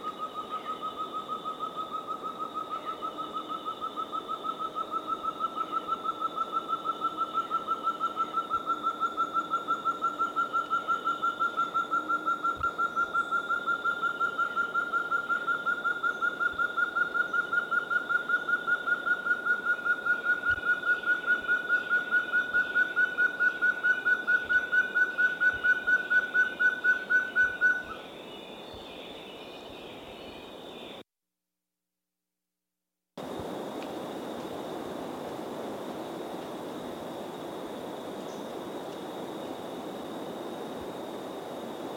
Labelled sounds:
Schwartz's Antthrush (Chamaeza turdina)
- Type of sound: song